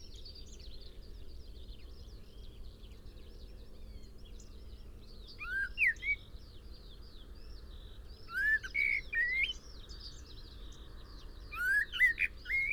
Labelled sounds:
Common Blackbird (Turdus merula)
- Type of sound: song